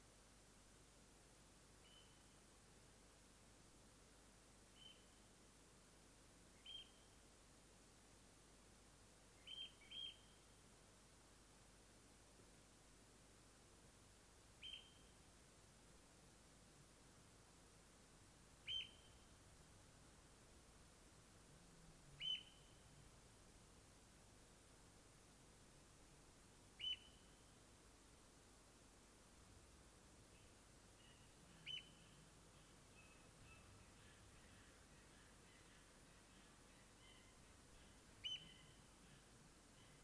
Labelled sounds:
Eurasian Oystercatcher (Haematopus ostralegus)